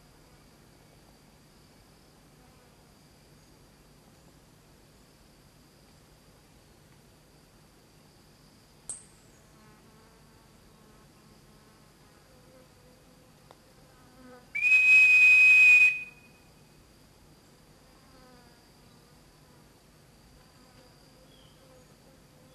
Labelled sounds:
Long-tailed Paradigalla (Paradigalla carunculata)
- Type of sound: song?